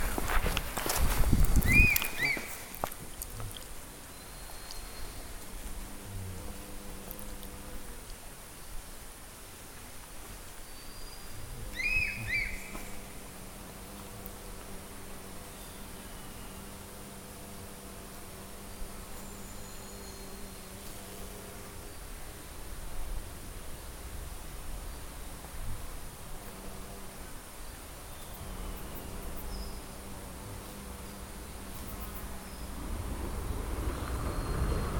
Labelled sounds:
Crested Serpent Eagle (Spilornis cheela)
- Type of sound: call
- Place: ijen east java, Indonesia
- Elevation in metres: 1400
- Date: 2017-09-06 09:00